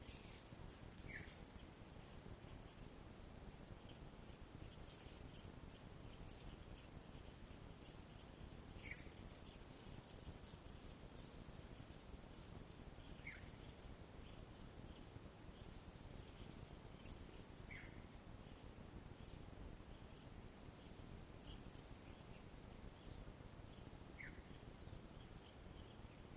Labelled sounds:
Black-headed Oriole (Oriolus larvatus)
- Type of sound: song
- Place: Mfuwe Area, South Luangwa National Park, Zambia
- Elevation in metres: 550
- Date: 2014-07-26 14:00